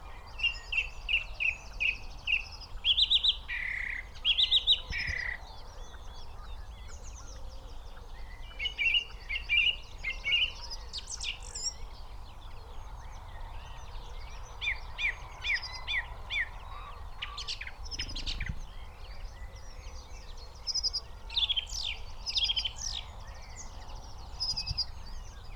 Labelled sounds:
Song Thrush (Turdus philomelos)
- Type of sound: song